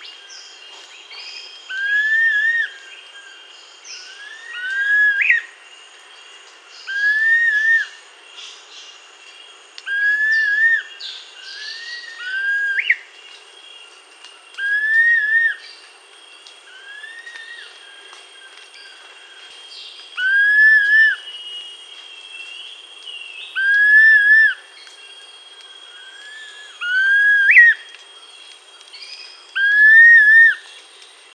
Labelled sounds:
Rufous-tailed Flatbill (Ramphotrigon ruficauda)
- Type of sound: call